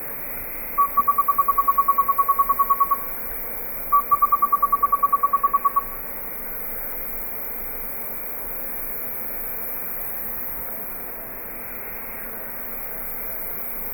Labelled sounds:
Yellow-rumped Tinkerbird (Pogoniulus bilineatus)
- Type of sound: song
- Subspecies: fischeri
- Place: Unguja Ukuu (western part of Jozani NP_rarely visited_includes birds from just outside the forest), Tanzania
- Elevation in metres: 35
- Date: 2021-01-25 08:55